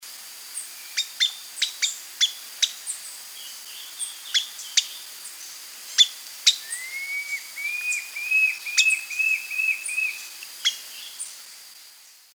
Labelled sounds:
Fork-tailed Tody-Tyrant (Hemitriccus furcatus)
- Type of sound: call
- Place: Ubatuba, SP. Folha Seca, Brazil
- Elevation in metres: 30
- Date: 1997-05-29 08:28